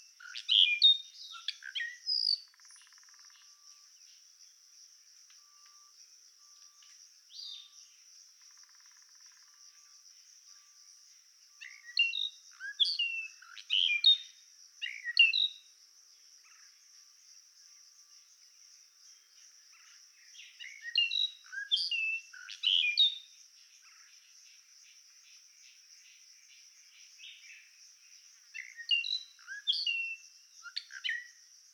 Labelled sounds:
Black Catbird (Melanoptila glabrirostris)
- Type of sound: song